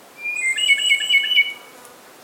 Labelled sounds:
Ryukyu Robin (Larvivora komadori)
- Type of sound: song
- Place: Shizen Kansatsu No Mori, Amami, Kagoshima, Japan
- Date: 2018-05-18 09:32